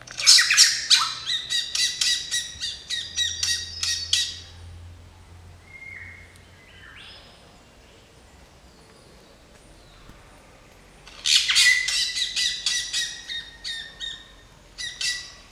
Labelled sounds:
Tooth-billed Bowerbird (Scenopoeetes dentirostris)
- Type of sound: song
- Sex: male
- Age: adult
- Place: Lake Eacham, Tablelands Regional, Queensland, Australia
- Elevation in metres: 800
- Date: 2022-11-13 15:30
- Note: Adult male bowerbird calling above bower just off the trail. Hot, sunny, and humid